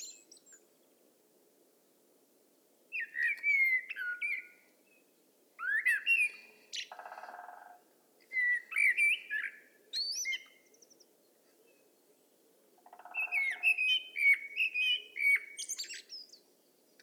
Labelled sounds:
Common Blackbird (Turdus merula)
- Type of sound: song